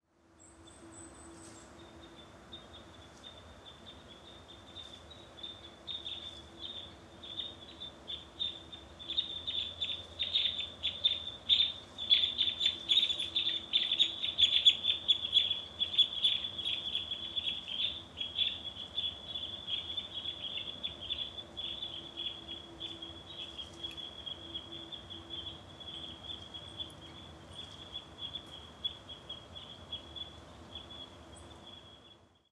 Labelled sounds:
Parrot Crossbill (Loxia pytyopsittacus)
- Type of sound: flight call
- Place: Kåddis, Umeå, Västerbottens län, Sweden
- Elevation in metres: 60
- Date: 2023-10-02 15:00
- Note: SNR 45dB (ISO/ITU). Call type N21